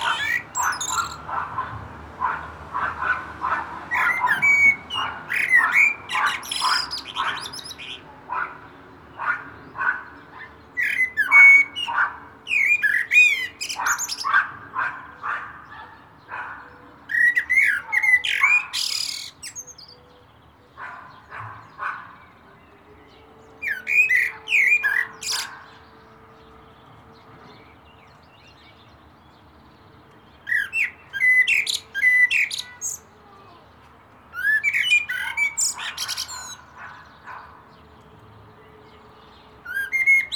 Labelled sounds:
Common Blackbird (Turdus merula)
- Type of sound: song